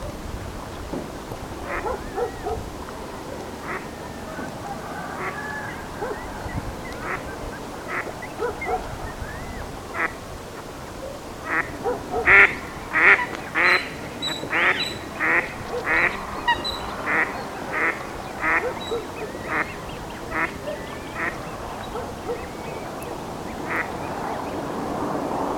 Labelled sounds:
Mallard (Anas platyrhynchos)
- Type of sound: alarm call